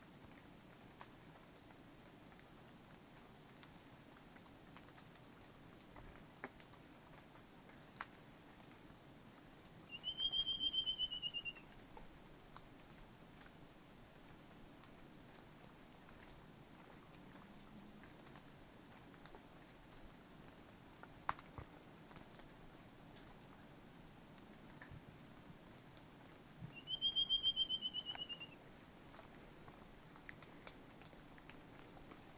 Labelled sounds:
Slaty-crowned Antpitta (Grallaricula nana)
- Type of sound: song